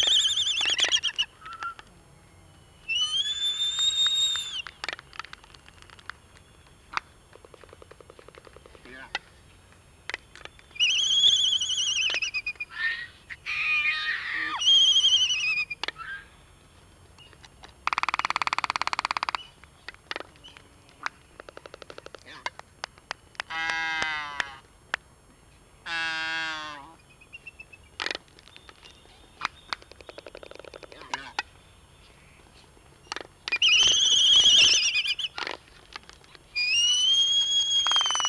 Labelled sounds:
Laysan Albatross (Phoebastria immutabilis)
- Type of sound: call